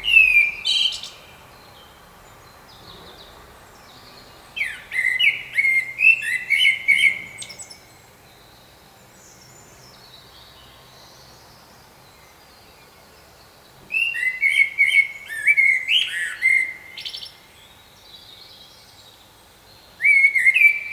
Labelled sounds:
Common Blackbird (Turdus merula)
- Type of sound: song